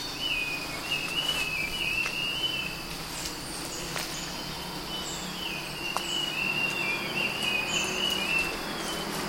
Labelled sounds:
Blue-fronted Blue Flycatcher (Cyornis hoevelli)
- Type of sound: song
- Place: Lore Lindu National Park, Sulawesi, Indonesia
- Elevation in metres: 1900
- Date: 2013-09-28 09:30